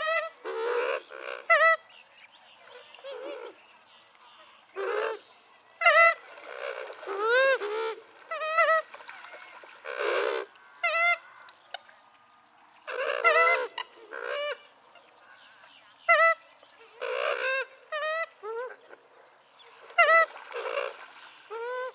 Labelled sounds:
American Coot (Fulica americana)
- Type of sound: call